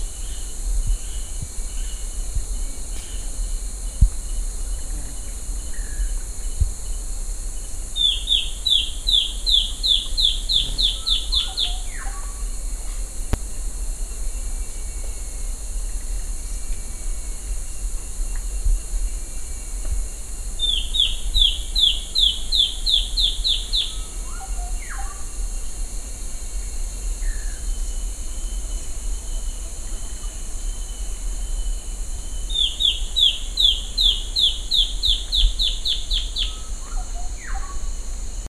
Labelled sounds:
Bare-crowned Antbird (Gymnocichla nudiceps)
- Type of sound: song